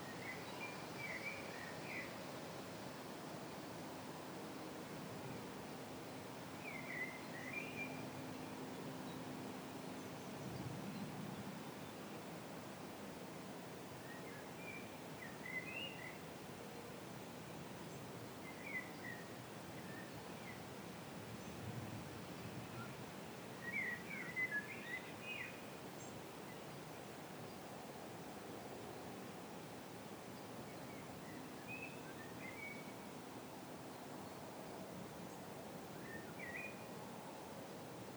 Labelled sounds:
Common Blackbird (Turdus merula)
- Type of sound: song